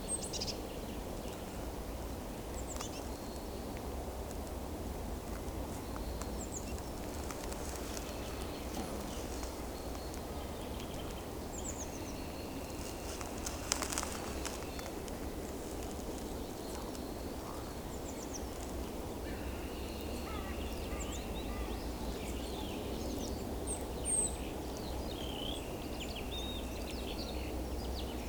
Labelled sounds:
Eurasian Blue Tit (Cyanistes caeruleus)
- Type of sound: song